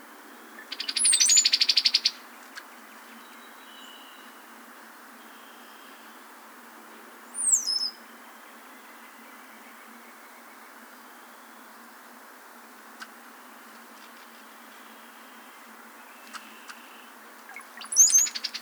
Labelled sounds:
Brown-headed Cowbird (Molothrus ater)